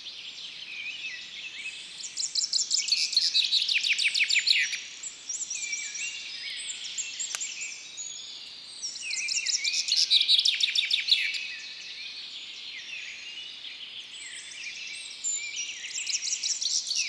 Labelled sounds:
Common Chaffinch (Fringilla coelebs)
- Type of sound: song